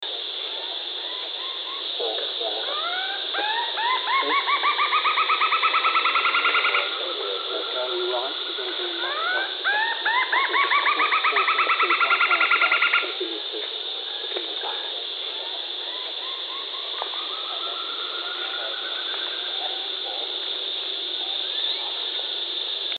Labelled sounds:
Numfor Paradise Kingfisher (Tanysiptera carolinae)
- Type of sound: song
- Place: Numfor island Indonesia, Indonesia
- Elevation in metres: 50
- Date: 2013-07-17 17:29